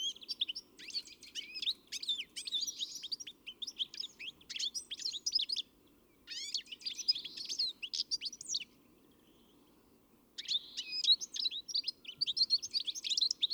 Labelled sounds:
European Goldfinch (Carduelis carduelis)
- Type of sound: song